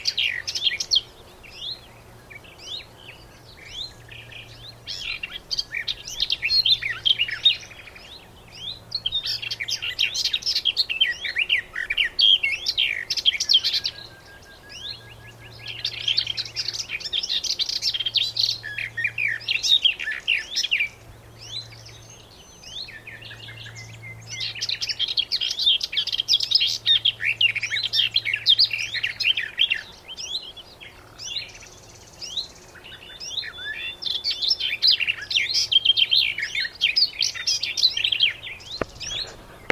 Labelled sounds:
Garden Warbler (Sylvia borin)
- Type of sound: song